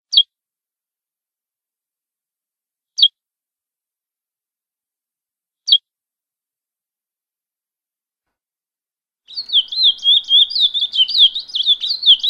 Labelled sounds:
Chestnut-bellied Seed Finch (Sporophila angolensis)
- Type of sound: song
- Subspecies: angolensis
- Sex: male
- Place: Sinnamary, Sinnamary, Cayenne, French Guiana
- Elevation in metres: 20
- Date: 2015-09-12 17:00